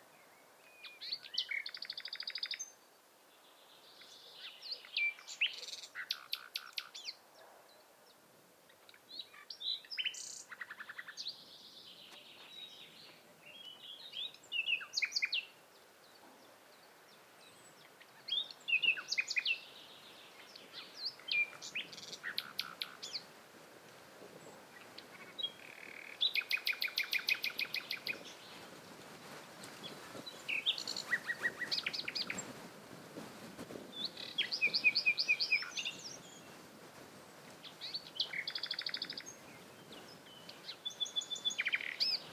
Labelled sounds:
Common Nightingale (Luscinia megarhynchos)
- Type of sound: song